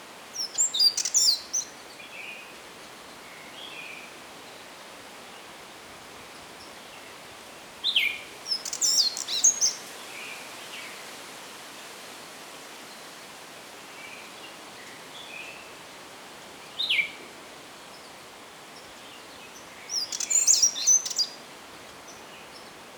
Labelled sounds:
Reunion Stonechat (Saxicola tectes)
- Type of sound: song